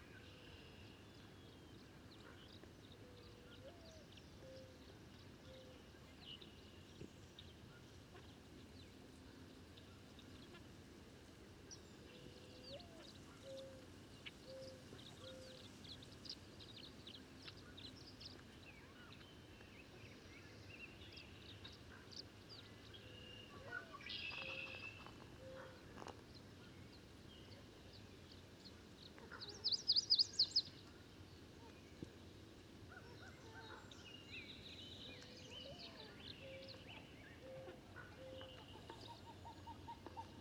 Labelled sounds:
Pied-billed Grebe (Podilymbus podiceps)